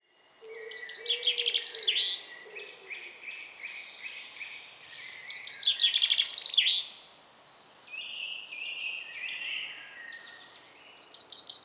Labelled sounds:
Common Chaffinch (Fringilla coelebs)
- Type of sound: song
- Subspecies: coelebs
- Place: Fridefont, Cantal, Auvergne Rhône-Alpes, France
- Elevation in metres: 800
- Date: 2016-04-10 10:35